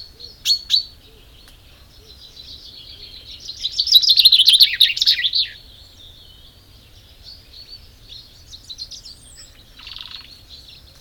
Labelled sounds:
Common Chaffinch (Fringilla coelebs)